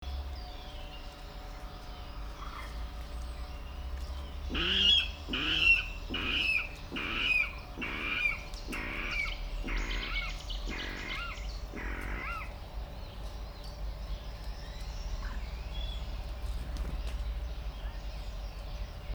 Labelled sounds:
Water Rail (Rallus aquaticus)
- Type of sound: call
- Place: Tierra de Trujillo (near Conquista de la Sierra), Cáceres, Extremadura, Spain
- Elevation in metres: 420
- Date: 2013-03-29 20:30